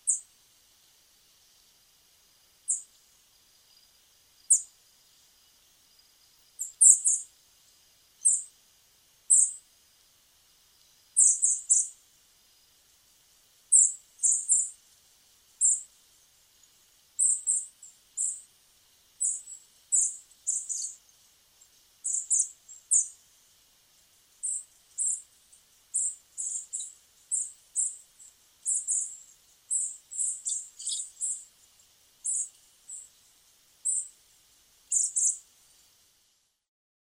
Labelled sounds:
Blue Dacnis (Dacnis cayana)
- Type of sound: call